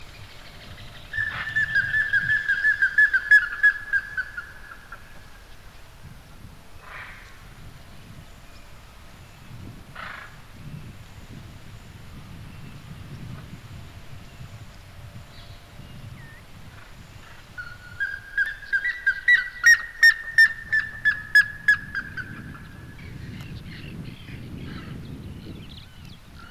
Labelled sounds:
Red-legged Seriema (Cariama cristata)
- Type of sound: call
- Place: Pantanal, Pixaim area, Mato Grosso, Brazil
- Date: 2005-07-31 15:00
- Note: ID certainty 70%. (Archiv. tape 379 side A track 7 seq. A)